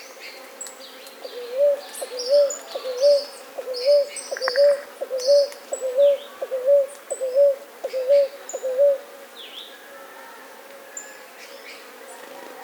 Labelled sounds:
Ruddy Ground Dove (Columbina talpacoti)
- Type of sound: song
- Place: Mana Dulce, Cundinamarca, Colombia
- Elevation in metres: 380
- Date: 2020-03-20 09:30